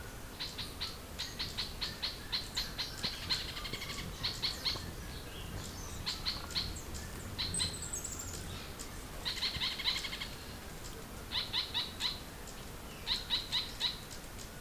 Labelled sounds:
Pale-bellied Tyrant-Manakin (Neopelma pallescens)
- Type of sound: alarm call
- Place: Estreito, Maranhão Fazenda Monte pio, Brazil
- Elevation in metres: 240
- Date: 2023-07-09 11:02